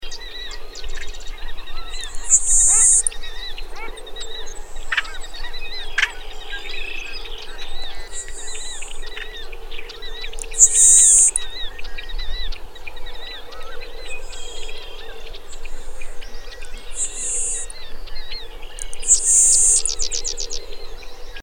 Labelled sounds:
LeConte's Sparrow (Ammospiza leconteii)
- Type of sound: song
- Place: 3 km south of Fishing Lake, SK, Canada
- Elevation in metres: 3
- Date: 2013-05-19 07:26